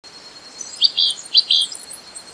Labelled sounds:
Pale-breasted Spinetail (Synallaxis albescens)
- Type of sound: song
- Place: Cristalina, Goiás, Brazil
- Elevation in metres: 1200
- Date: 2018-01-24 05:29